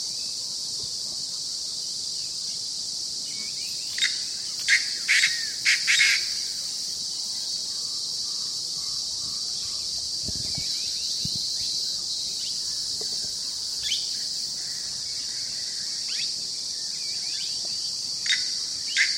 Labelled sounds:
Painted Francolin (Francolinus pictus)
- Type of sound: song